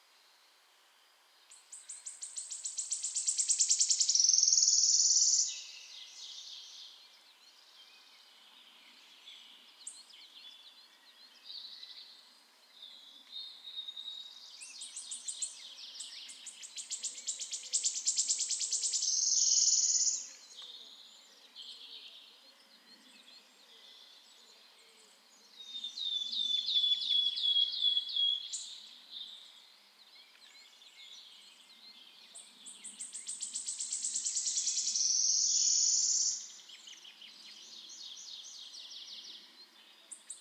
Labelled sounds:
Wood Warbler (Phylloscopus sibilatrix)
- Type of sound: song
- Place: Forêt Domaniale des Trois Pignons (near Arbonne-la-Forêt), Seine-et-Marne, Île-de-France, France
- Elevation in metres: 70
- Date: 2019-05-19 07:00